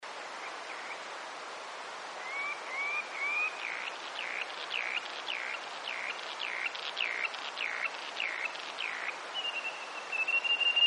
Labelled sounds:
Surfbird (Calidris virgata)
- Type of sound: song
- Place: Fang Mountain, United States
- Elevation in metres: 1523
- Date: 2013-06-28 04:12
- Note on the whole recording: Habitat was a sparsely vegetated rock glacier on the western slope of Fang Mountain. Area was primarily coarse talus with persistent snowfields. Flowing past the area are two powerful, highly-aerated alpine cascades which drain the higher reaches of the mountain